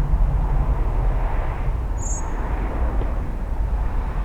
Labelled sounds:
Common Blackbird (Turdus merula)
- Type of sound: nocturnal flight call
- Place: Fléron, Liège, Wallonie, Belgium
- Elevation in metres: 200
- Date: 2023-11-17 01:53